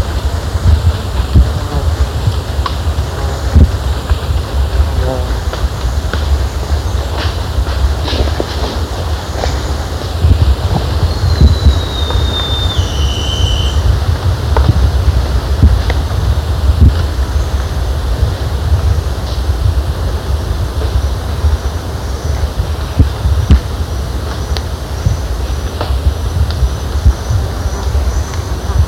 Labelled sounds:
Sharpbill (Oxyruncus cristatus)
- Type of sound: song